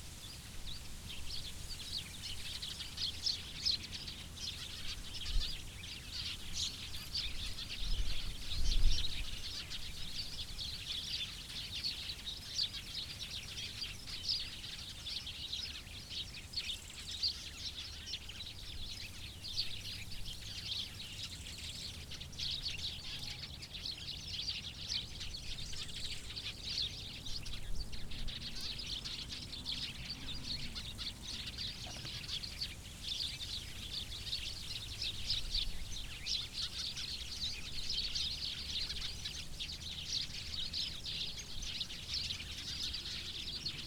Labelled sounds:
Eurasian Tree Sparrow (Passer montanus)
- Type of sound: call